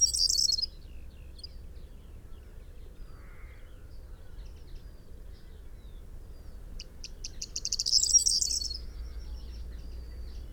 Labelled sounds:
Corn Bunting (Emberiza calandra)
- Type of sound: song
- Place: Ryedale District (near Helperthorpe), North Yorkshire, England, United Kingdom
- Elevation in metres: 90
- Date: 2018-05-15 07:11